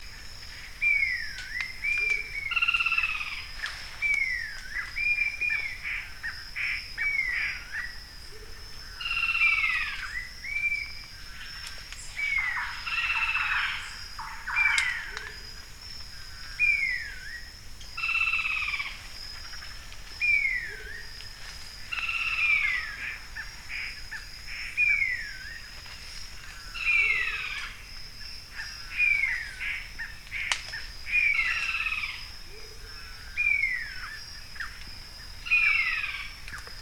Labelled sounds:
Dusky-tailed Flatbill (Ramphotrigon fuscicauda)
- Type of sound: song
- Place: Rio Cristalino Jungle Lodge, Mato Grosso, Brazil
- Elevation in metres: 200
- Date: 2005-07-25 07:30
- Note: ID certainty 100%. (Archiv. tape 375 side A track 20 seq. A)